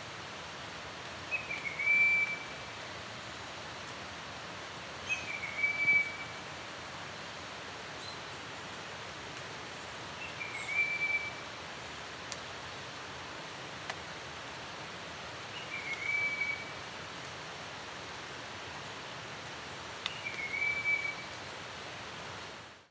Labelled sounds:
Rusty-breasted Wren-Babbler (Gypsophila rufipectus)